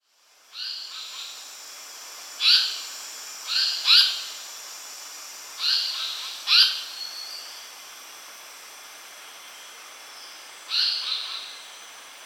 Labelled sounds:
Blyth's Paradise Flycatcher (Terpsiphone affinis)
- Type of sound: alarm call, call
- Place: Upper Plantation Trail, Khao Nor Chu Chi, Thailand
- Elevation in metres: 180
- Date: 2014-05-16 16:30